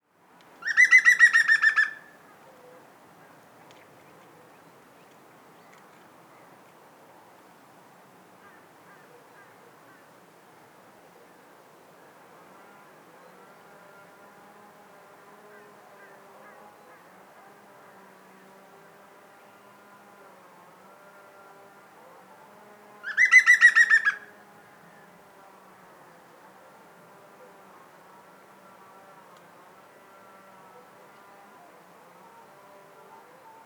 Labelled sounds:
European Green Woodpecker (Picus viridis)
- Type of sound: song
- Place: Penne, Tarn, Occitanie, France
- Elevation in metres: 300
- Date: 2017-01-22 12:15
- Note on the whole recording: Sings at 00:00, 00:36, 01:03, 01:25, 01:53, 02:07, 02:45, 03:16. High-pass filtered (750Hz, 6dB)